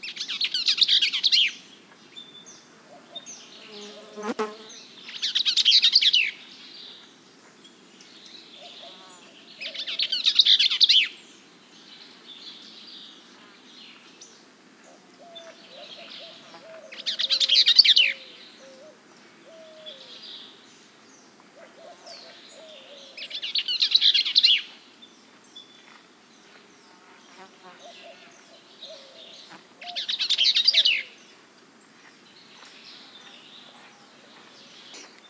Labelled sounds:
Bell's Vireo (Vireo bellii)
- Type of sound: song